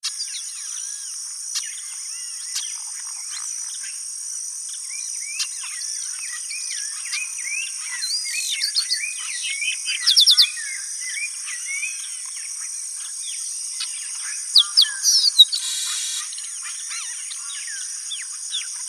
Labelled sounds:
Chestnut-capped Blackbird (Chrysomus ruficapillus)
- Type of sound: song
- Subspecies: frontalis
- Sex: male
- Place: Reserva Ecológica de Guapi Açu (REGUA), RJ, Brazil
- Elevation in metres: 30
- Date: 2015-10-21 17:00